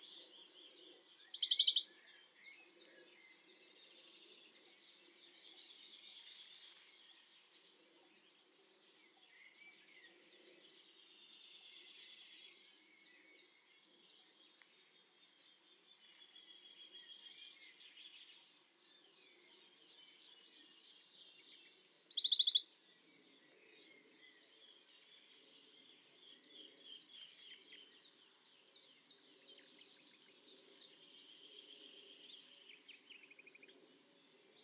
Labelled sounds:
Western Bonelli's Warbler (Phylloscopus bonelli)
- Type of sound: call, song
- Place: Forêt Domaniale des Trois Pignons (near Arbonne-la-Forêt), Seine-et-Marne, Île-de-France, France
- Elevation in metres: 70
- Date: 2019-05-19 07:00